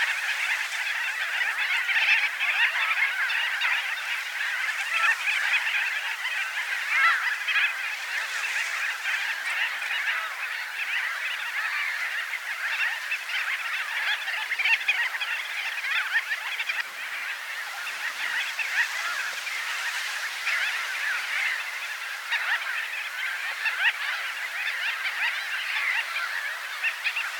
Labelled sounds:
Gull-billed Tern (Gelochelidon nilotica)
- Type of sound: flight call